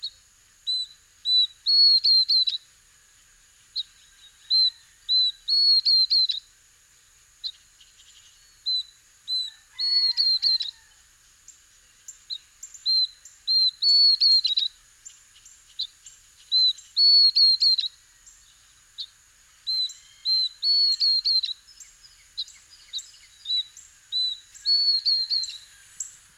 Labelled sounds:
Northern Beardless Tyrannulet (Camptostoma imberbe)
- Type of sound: song
- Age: adult
- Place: Topolobampo, Ahome, Sinaloa, Mexico
- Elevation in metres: 0
- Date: 2020-06-29 06:30